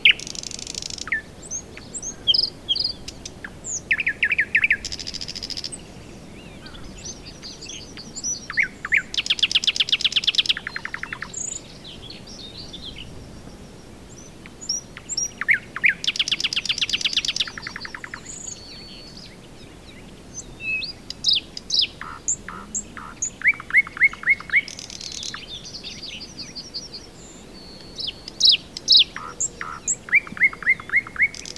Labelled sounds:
Thrush Nightingale (Luscinia luscinia)
- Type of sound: song